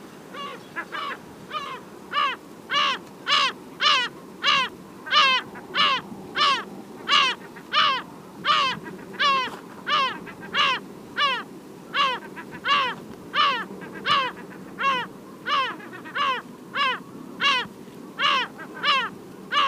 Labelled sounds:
Caspian Gull (Larus cachinnans)
- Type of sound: alarm call